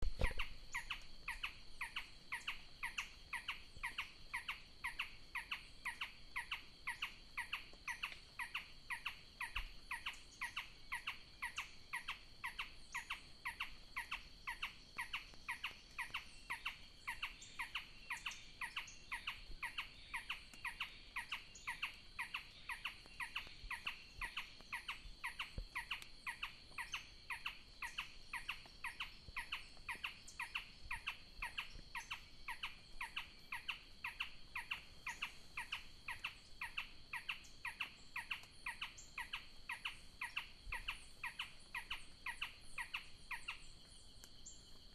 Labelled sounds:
Long-tailed Tapaculo (Scytalopus micropterus)
- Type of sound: song
- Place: Reinita Cielo Azul ProAves Reserve, Santander, Colombia
- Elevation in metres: 1400
- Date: 2013-02-03 07:30